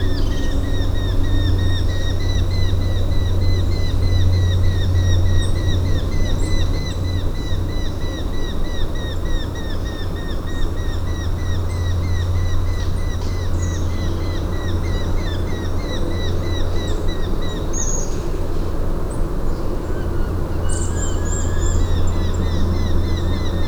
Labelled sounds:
Eurasian Hobby (Falco subbuteo)
- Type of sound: begging call
- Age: juvenile
- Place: Dourdan, Essonne, Île-de-France, France
- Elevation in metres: 130
- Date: 2009-08-19 07:30
- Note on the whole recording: 2 flying juveniles